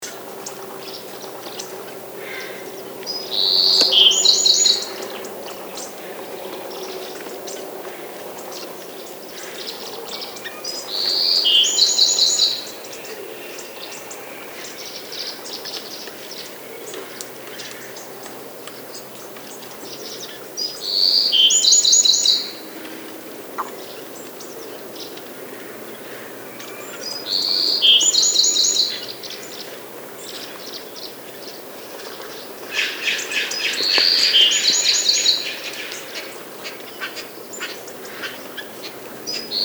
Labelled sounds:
Bewick's Wren (Thryomanes bewickii)
- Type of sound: song
- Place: Folsom Lake State Park Peninsula, El Dorado County, California, United States
- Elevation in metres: 140
- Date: 2024-02-16 10:33